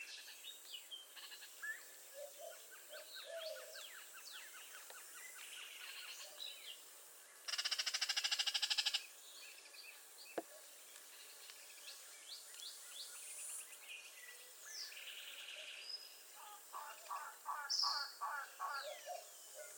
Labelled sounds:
Streak-backed Oriole (Icterus pustulatus)